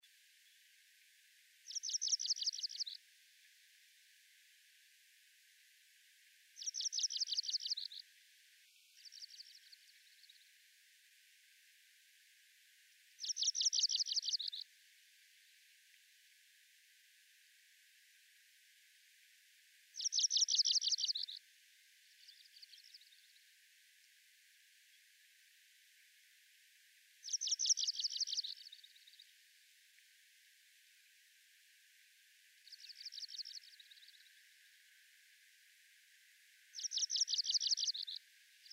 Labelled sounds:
Ochre-breasted Pipit (Anthus nattereri)
- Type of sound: song
- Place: Serra de Carrancas, Carrancas, Minas Gerais, Brazil
- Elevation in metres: 1300
- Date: 2015-08-24 07:30